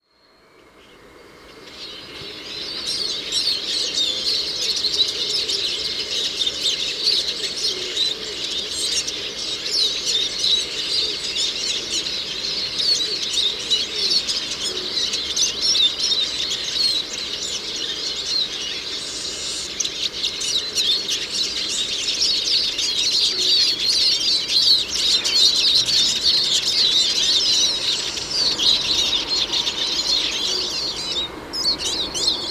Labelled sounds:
Eurasian Siskin (Spinus spinus)
- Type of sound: call, large flock roost calls
- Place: Avesa, Verona, Veneto, Italy
- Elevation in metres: 100
- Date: 2018-03-08 07:00